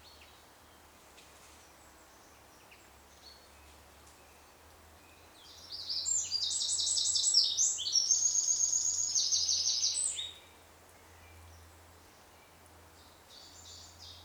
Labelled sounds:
Eurasian Wren (Troglodytes troglodytes)
- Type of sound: song